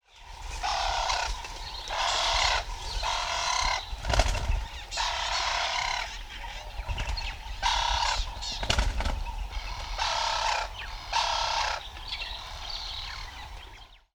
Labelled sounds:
Ring-necked Dove (Streptopelia capicola)
- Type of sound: call
- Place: Northern Tuli Game Reserve, Botswana
- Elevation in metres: 550
- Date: 2023-09-09 07:00